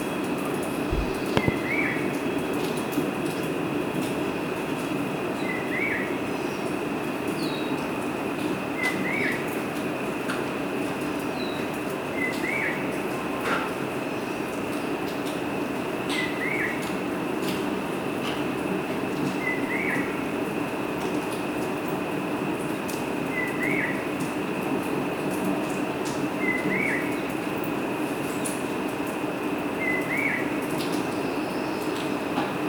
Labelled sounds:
Large Hawk-Cuckoo (Hierococcyx sparverioides)
- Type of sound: song
- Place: Jiji Township, Nantou County, Taiwan Province, Taiwan
- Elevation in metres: 260
- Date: 2019-04-19 15:01
- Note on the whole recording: Edited: High pass 245Hz, 20db/decade; Amplify 32db. First record of this species in the TESRI ecological park. Confirmed not a captive individual, and not possibly mimicked by the White-rumped Shama also in the region